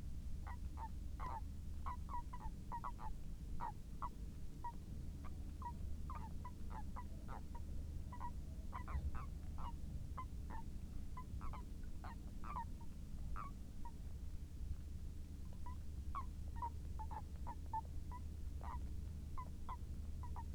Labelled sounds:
Common Toad (Bufo bufo)
- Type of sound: advertisement call